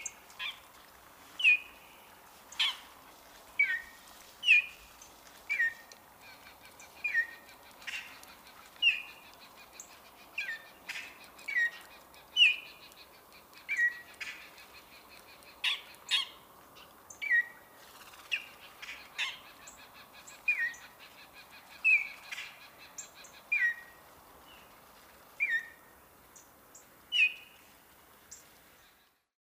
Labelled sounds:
Altamira Oriole (Icterus gularis)
- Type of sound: call